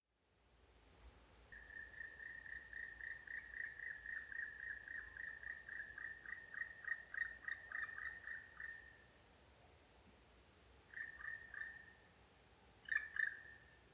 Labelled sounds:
Black Woodpecker (Dryocopus martius)
- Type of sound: call, flight call
- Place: Bådahällan, Umeå Municipality, Västerbotten County, Sweden
- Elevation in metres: 0
- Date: 2023-01-31 10:00